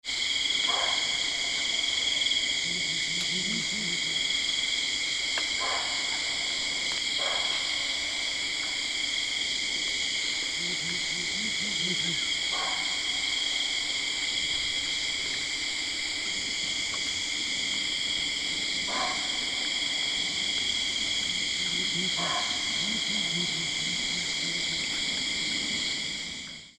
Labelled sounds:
Brown Fish Owl (Ketupa zeylonensis)
- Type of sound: song
- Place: Prey Veng, Preah Vihear, Cambodia
- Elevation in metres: 90
- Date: 2012-12-26 00:26